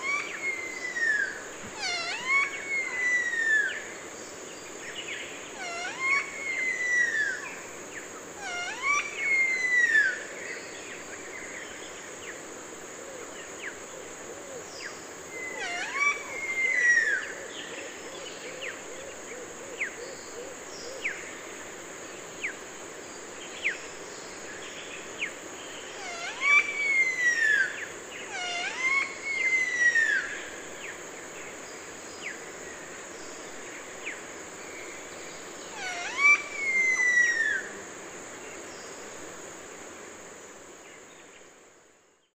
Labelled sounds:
Mao (Gymnomyza samoensis)
- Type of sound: song